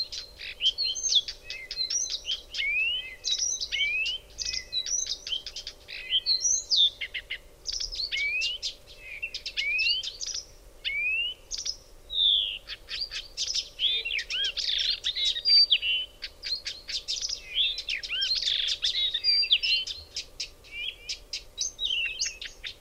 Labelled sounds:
Blyth's Reed Warbler (Acrocephalus dumetorum)